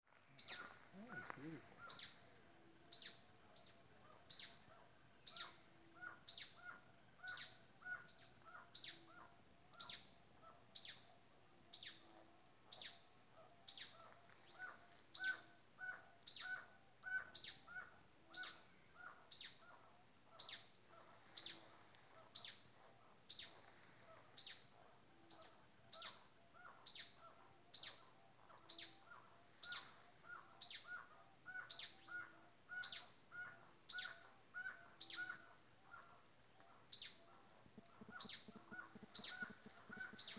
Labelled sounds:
Crimson-rumped Toucanet (Aulacorhynchus haematopygus)
- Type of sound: song
- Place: Bellavista Cloud Forest Reserve, Ecuador
- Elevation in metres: 2200
- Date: 2019-08-21 07:42